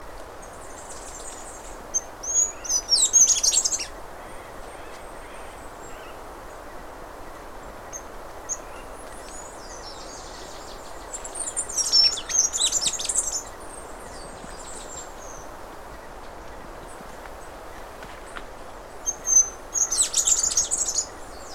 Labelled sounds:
Bluish Flowerpiercer (Diglossa caerulescens)
- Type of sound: song
- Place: Guaramacal NP, Trujillo, Venezuela
- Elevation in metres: 1600
- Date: 1997-12-30 08:00
- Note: ID certainty 100%. (Archiv. tape 64 side A track 17 seq. A)